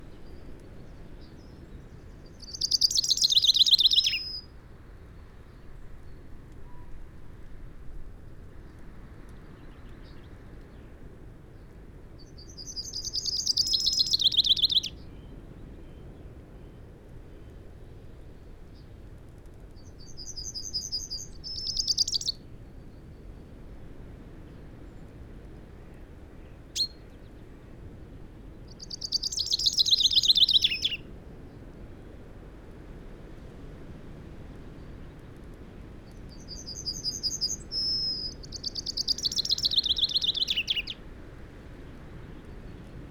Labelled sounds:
Yellowhammer (Emberiza citrinella)
- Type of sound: song
- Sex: male
- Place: Ryedale District (near West Lutton), North Yorkshire, England, United Kingdom
- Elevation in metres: 90
- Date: 2015-03-29 07:40
- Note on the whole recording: Yellowhammer song ... not filtered ... parabolic ... blustery